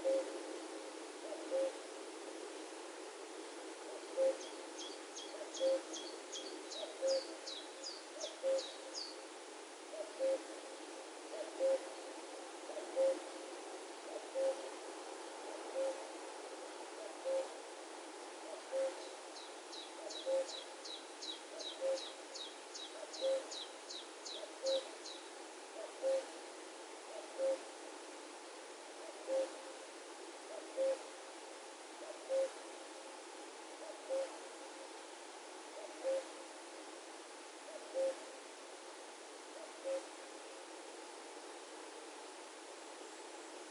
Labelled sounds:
Common Cuckoo (Cuculus canorus)
- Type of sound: song